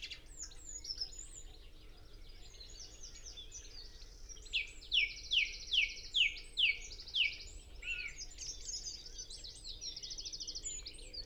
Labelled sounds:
Song Thrush (Turdus philomelos)
- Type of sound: song